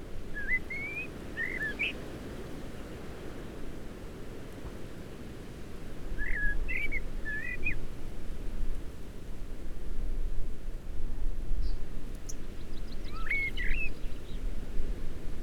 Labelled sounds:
Common Blackbird (Turdus merula)
- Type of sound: song